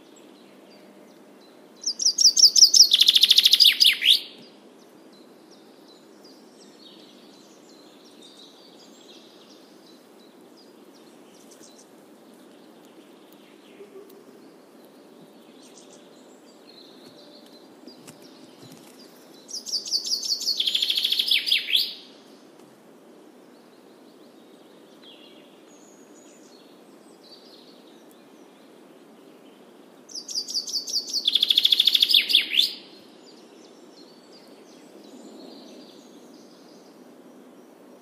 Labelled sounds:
Common Chaffinch (Fringilla coelebs)
- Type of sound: song